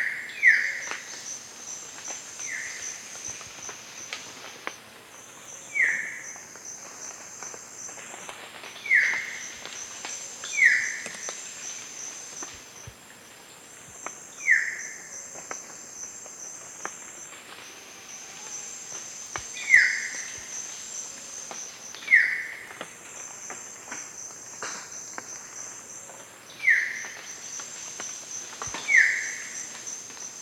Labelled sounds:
Cayenne Jay (Cyanocorax cayanus)
- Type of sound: call